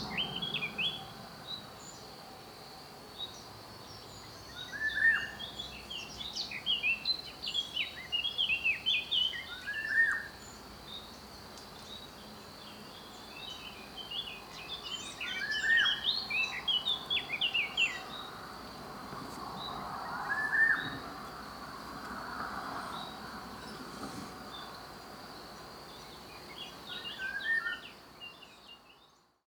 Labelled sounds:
Eurasian Blackcap (Sylvia atricapilla)
- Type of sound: song